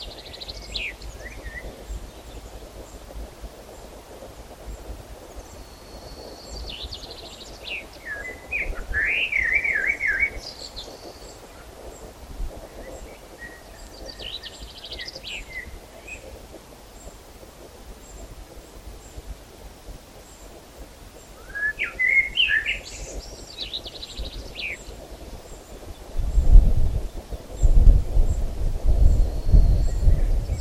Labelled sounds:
Common Blackbird (Turdus merula)
- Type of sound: song